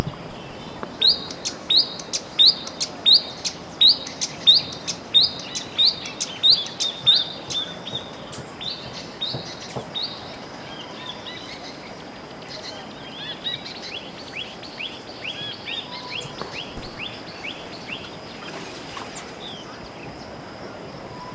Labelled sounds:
Red-faced Cisticola (Cisticola erythrops)
- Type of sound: song
- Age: adult
- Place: Highridge (near Nairobi), Westlands, Nairobi County, Kenya
- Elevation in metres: 1700
- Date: 2023-06-08 07:00